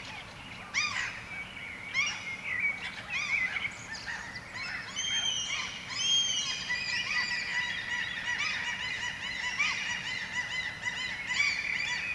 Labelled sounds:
Common Gull (Larus canus)